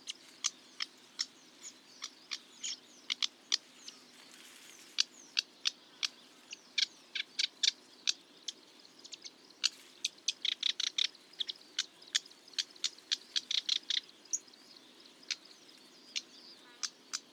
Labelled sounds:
Black-browed Reed Warbler (Acrocephalus bistrigiceps)
- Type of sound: subsong